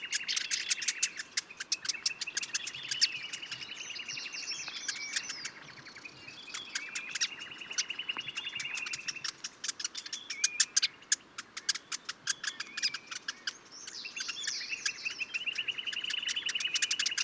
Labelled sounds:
Buff-bellied Warbler (Phyllolais pulchella)
- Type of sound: call